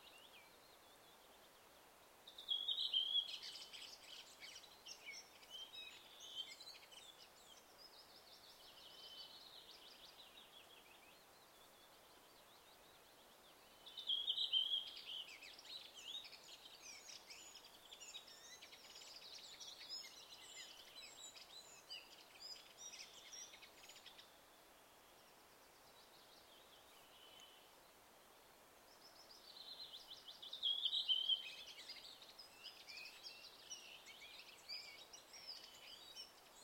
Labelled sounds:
Redwing (Turdus iliacus)
- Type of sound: song